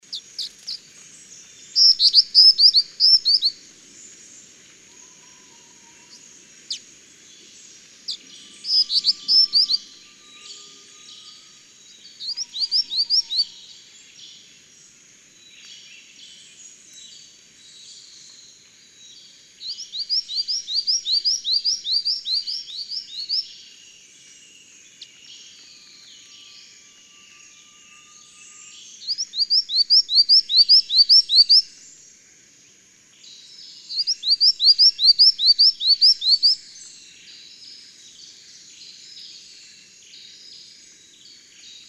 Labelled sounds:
Black-winged Flycatcher-shrike (Hemipus hirundinaceus)
- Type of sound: call, song
- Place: Rainforest Discovery Center, Sepilok, Sabah, Borneo, Malaysia
- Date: 2017-02-10 09:00